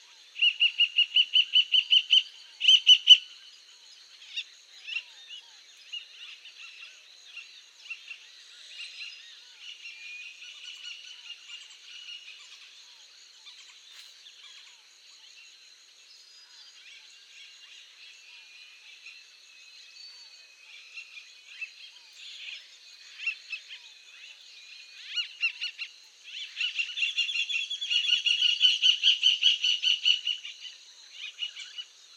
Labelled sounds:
Roadside Hawk (Rupornis magnirostris)
- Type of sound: call